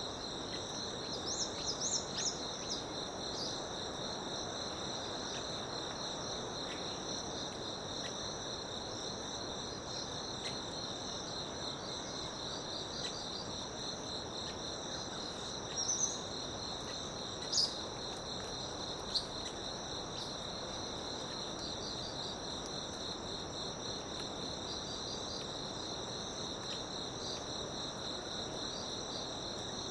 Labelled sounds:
Grey-chinned Minivet (Pericrocotus solaris)
- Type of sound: flight call